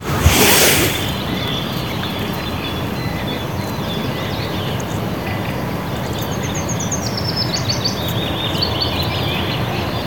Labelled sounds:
Willow Warbler (Phylloscopus trochilus)
- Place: Chusovskoye Urban Settlement, Gorod Chusovoy, Permskiy kray, Russian Federation
- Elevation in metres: 200
- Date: 2022-05-18 18:00
- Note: Temperate climate.The bird sang in the bushes